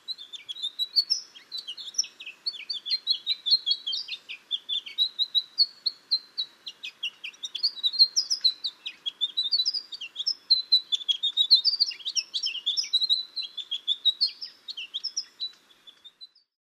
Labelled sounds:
Amethyst Sunbird (Chalcomitra amethystina)
- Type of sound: song